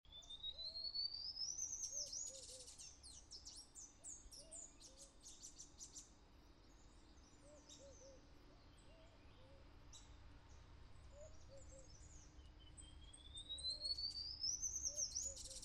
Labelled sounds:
Yungas Warbler (Basileuterus punctipectus)
- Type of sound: song
- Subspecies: punctipectus
- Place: Miguelito Pipeline Rd., Cochabamba dept., Bolivia
- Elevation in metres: 1700
- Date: 2016-09-12 08:00
- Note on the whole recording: Same birds as in XC349139